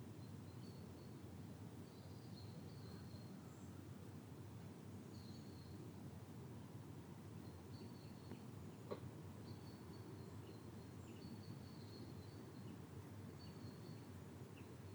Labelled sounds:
Eurasian Blue Tit (Cyanistes caeruleus)
- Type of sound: call
- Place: Bobingen / Schwettinger -in Bayern, Germany
- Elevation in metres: 516
- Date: 2022-10-30